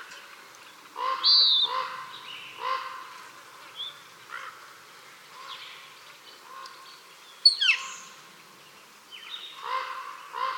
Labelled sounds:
Northern Raven (Corvus corax)
- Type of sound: call